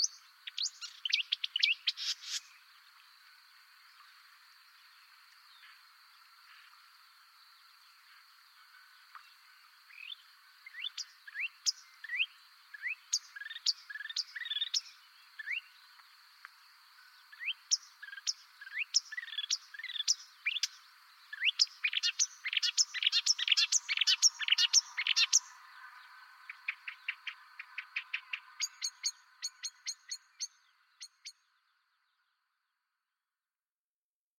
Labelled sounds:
Marsh Warbler (Acrocephalus palustris)
- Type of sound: song